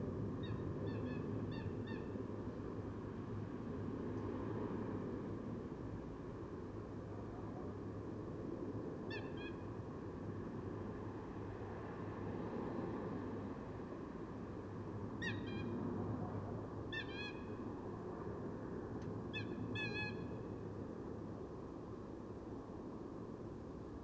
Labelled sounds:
Eurasian Coot (Fulica atra)
- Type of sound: nocturnal flight call